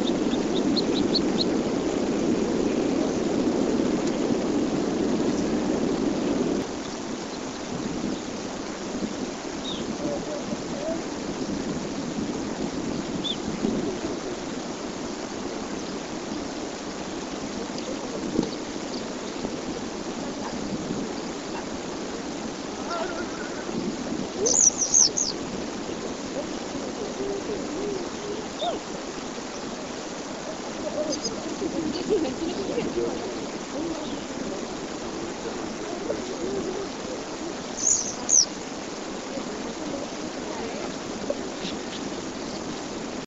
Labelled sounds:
Western Yellow Wagtail (Motacilla flava)
- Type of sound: flight call